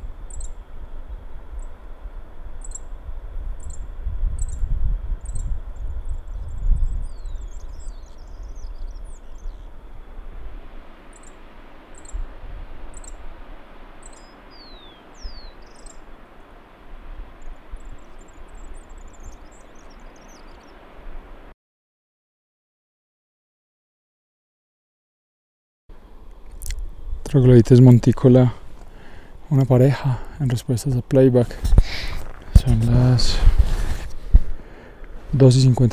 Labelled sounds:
Santa Marta Wren (Troglodytes monticola)
- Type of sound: call